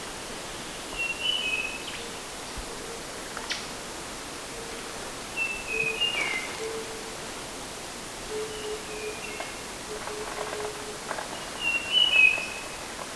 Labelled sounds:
Olive-flanked Ground Robin (Cossypha anomala)
- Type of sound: song
- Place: Nyamigado camp (and day trips from here), Mafwemiro forest, Mpwapwa, Dodoma Region, Tanzania
- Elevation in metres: 1990
- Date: 2019-06-15 09:41